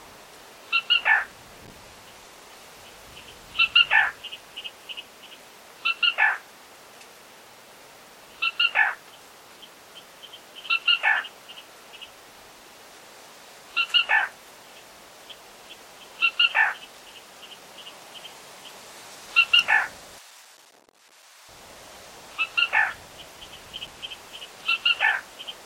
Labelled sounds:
Black Rail (Laterallus jamaicensis)
- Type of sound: song